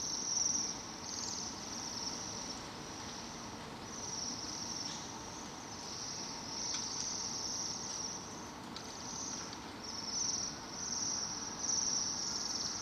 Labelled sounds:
Bohemian Waxwing (Bombycilla garrulus)